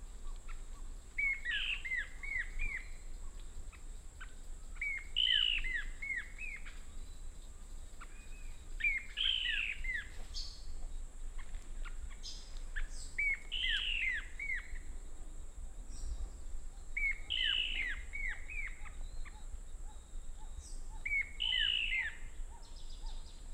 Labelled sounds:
Riparian Antbird (Cercomacroides fuscicauda)